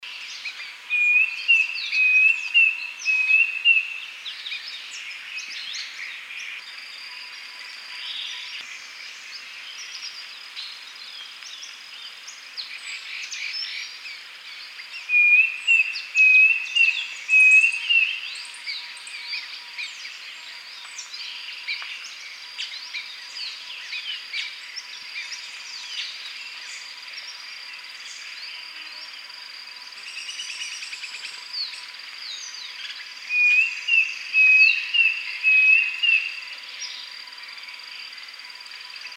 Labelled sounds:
Klaas's Cuckoo (Chrysococcyx klaas)
- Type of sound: song
- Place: Rondo Retreat garden and nearby trail system, Kakamega Forest, Kakamega County, Kenya
- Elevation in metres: 1600
- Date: 2018-11-22 15:36